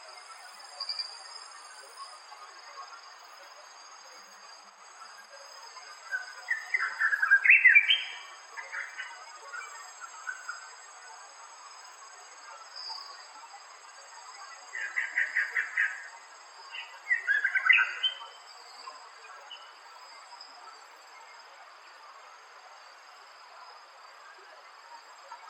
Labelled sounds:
Little Greenbul (Eurillas virens)
- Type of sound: song